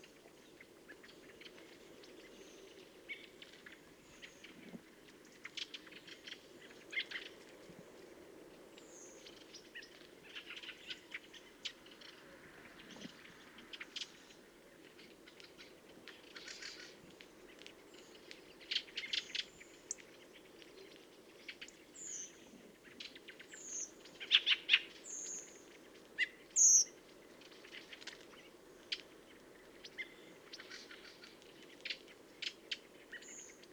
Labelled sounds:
Redwing (Turdus iliacus)
- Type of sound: flight call